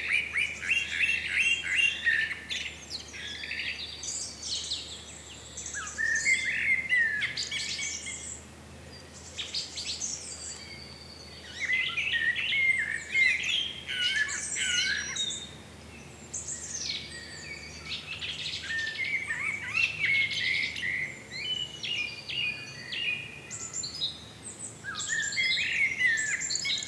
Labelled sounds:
Common Blackbird (Turdus merula)